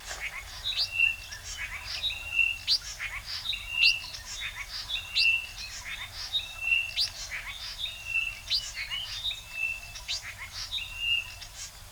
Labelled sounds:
Black-lored Cisticola (Cisticola nigriloris)
- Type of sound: song
- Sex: male
- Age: adult
- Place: Ibofwe, Kilolo, Mkoa wa Iringa, Tanzania
- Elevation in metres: 1900
- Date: 2019-01-02 11:00
- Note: Iringa highlands